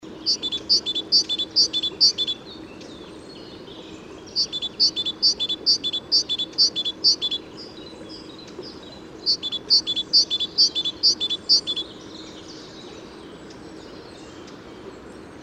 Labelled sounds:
Great Tit (Parus major)
- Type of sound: song
- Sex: male
- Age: adult
- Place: El Baix Llobregat (near Abrera), Barcelona, Catalunya, Spain
- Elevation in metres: 90
- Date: 2020-03-13 09:20